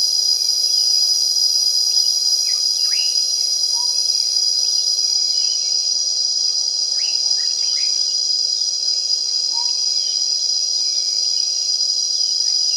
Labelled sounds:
Black-fronted Bushshrike (Chlorophoneus nigrifrons)
- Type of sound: call